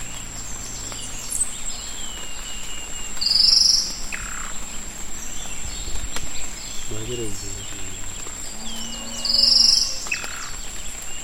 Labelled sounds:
Bay Wren (Cantorchilus nigricapillus)
- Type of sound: call, song
- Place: vereda Pajonal, Anorí, Antioquia, Colombia
- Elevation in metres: 1100
- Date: 2016-04-05 07:00
- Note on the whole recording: A male was seen and heard at riparian vegetation adjacent to a small patch of premontane forest. Male was placed at a Philodendron leaf (Araceae) and was observed doing stylized displays which includes some hops and quick tail movements. female was seen only briefly and only did some short movements but she was not seen that were singing. I recorded 4 song types of the same male. This is the first cut that corresponds to the first song type, int his case is the tipical "call" of this species a guttural “chu-r-r-k” (Kroodsma and Brewer 2005). Recording distance was 5 meters. I amplified the cut ( 4 db). Before this call was labeled in a previus recording with XC327014 as the original number. I decided to delete this original recording for several reasons. First It did not have a good volume so its sonogram was of very limited value for many reasons (scientific research, education, etc). Second it was too long that the 4 song types delivered by the male were missing in the first recording and again in the sonogram. Third In the original cut it was not evident the realization of these 4 song types and the vocalization was though as a duet (but females was not seen singing, I erronusly assumed this). Forth the division of the cut allow a carefully analysis of each type of song and it will be helpful to identify the species in the zone. Finally this division allows for the study of this very interesting intra population vocal variation in these populations of northern andes in Antioquia; that to my knowledge my recordings in Amalfi and Anori are the first of the species at least in xenocanto, I know that Glenn Seeholzer did some cuts in Amalfi but are only present in Macaulay library, so they can't be downloaded sadly for everyone and with limited use at field